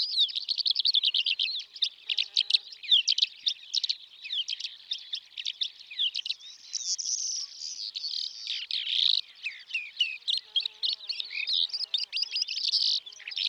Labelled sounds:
Calandra Lark (Melanocorypha calandra)
- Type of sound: song